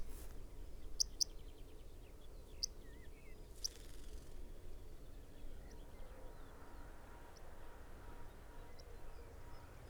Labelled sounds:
Corn Bunting (Emberiza calandra)
- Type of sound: call, flight call
- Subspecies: calandra
- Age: adult
- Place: Ryedale District (near West Lutton), North Yorkshire, England, United Kingdom
- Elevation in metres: 100
- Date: 2022-07-10 06:30